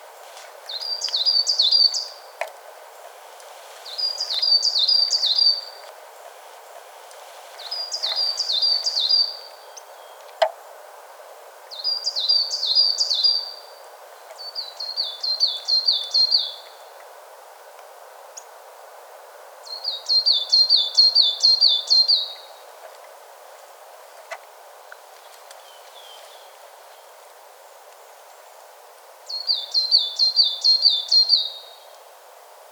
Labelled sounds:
Coal Tit (Periparus ater)
- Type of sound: song
- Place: Baikal Ringing Station, Tankhoy, Irkutsk, Russian Federation
- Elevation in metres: 440
- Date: 2018-05-15 17:58
- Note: Volume increase and high pass filter used. Have cut nosy sections away (14 s and 9 s)